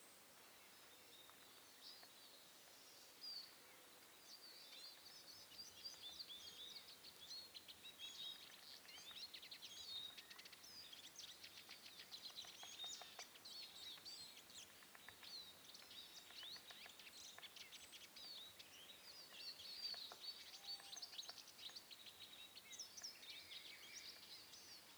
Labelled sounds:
Eurasian Siskin (Spinus spinus)